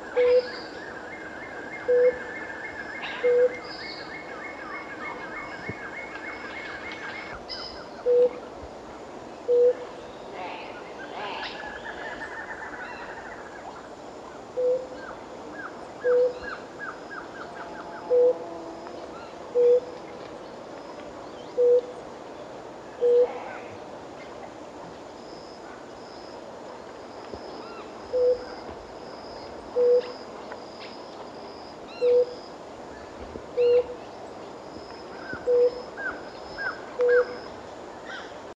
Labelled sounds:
Blue Ground Dove (Claravis pretiosa)
- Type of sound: song